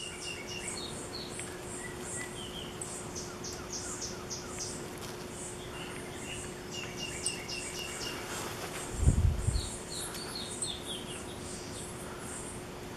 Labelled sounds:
Sepia-brown Wren (Cinnycerthia olivascens)
- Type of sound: song
- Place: DMI Arrayanal (Sector la Linda) Mistrato, Risaralda, Colombia
- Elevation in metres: 2300
- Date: 2013-08-17 11:00